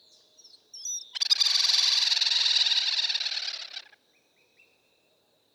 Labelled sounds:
Least Grebe (Tachybaptus dominicus)
- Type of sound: call
- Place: San Pablo Etla, San Pablo Etla, Oaxaca, Mexico
- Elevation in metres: 1800
- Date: 2023-05-11 06:33